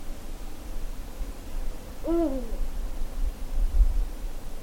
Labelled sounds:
Eurasian Eagle-Owl (Bubo bubo)
- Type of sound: song
- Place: Fléron, Liège, Wallonie, Belgium
- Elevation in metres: 200
- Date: 2021-10-21 05:36